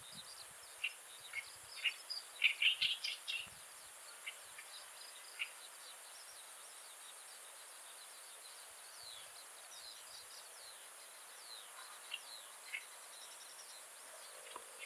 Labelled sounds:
Oriental Reed Warbler (Acrocephalus orientalis)
- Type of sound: song